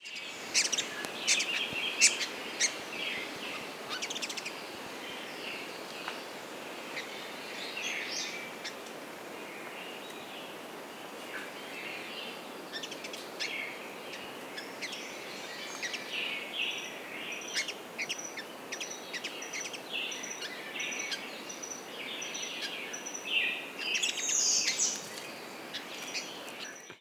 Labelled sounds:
Mascarene Paradise Flycatcher (Terpsiphone bourbonnensis)
- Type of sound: call
- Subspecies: bourbonnensis
- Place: Forêt de Mare Longue, Saint-Philippe, Reunion Island, France
- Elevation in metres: 130
- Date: 2017-09-27 15:30